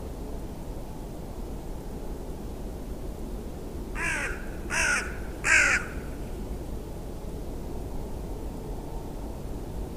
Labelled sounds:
Carrion Crow (Corvus corone)
- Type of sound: call
- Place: Linden, Cuijk, Noord-Brabant, Netherlands
- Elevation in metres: 10
- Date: 2021-04-29 03:06